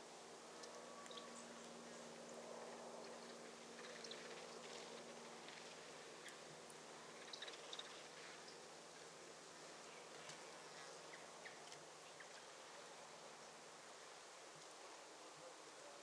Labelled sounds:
Pine Bunting (Emberiza leucocephalos)